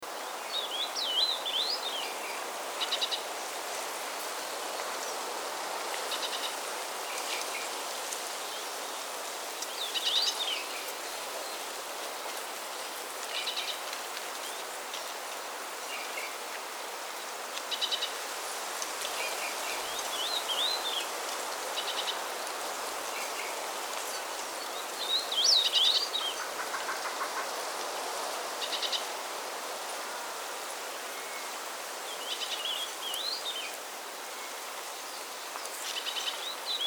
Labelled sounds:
Red-breasted Chat (Granatellus venustus)
- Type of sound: song
- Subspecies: venustus
- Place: Cañon del Sumidero, Chiapas, Mexico
- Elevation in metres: 1200
- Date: 2015-03-21 16:35
- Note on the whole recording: Same bird as XC260251. (Different bird as XC260246, XC260247, XC260250)